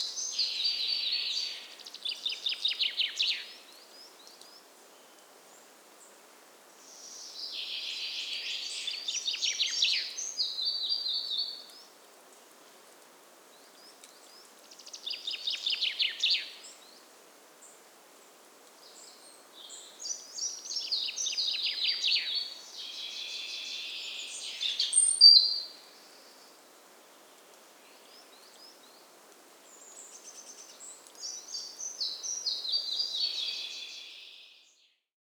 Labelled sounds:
Red-breasted Flycatcher (Ficedula parva)
- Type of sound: song